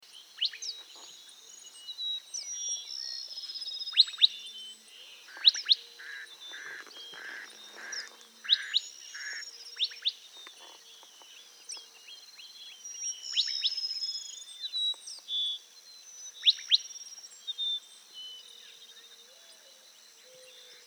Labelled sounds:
Curve-billed Thrasher (Toxostoma curvirostre)
- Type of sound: call
- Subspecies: celsum
- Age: adult
- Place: Leslie Creek (lower), Cochise County, Arizona, United States
- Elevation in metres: 1300
- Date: 2022-08-14 06:18
- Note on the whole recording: Chiricahua celsum vocal type; not seen; interval shortened at 0:09; Leslie Creek at E Davis Rd; others from nearby are in XC777154